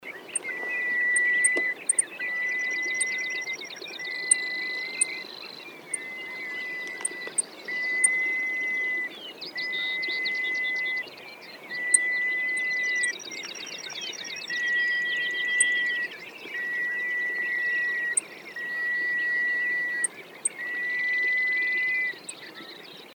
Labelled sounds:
Long-billed Curlew (Numenius americanus)
- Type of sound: call
- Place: Wet Mdw, ONeil Rd, Elko County, Nevada, United States
- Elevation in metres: 1800
- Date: 2019-06-13 06:01
- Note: Didn't see the bird making this odd call but most certainly LB Curlew. Call strongly resembles the long intro note of the song but, in this case, all on one steady pitch (which is odd) and NOT leading into song. Don't see an example of this in Pieplow 2019